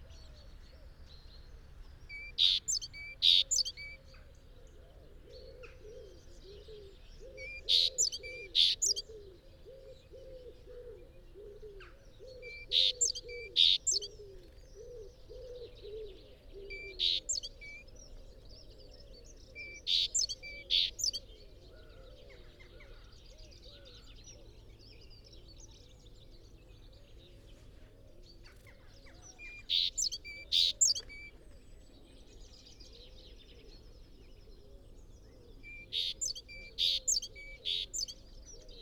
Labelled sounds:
Great Tit (Parus major)
- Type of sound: call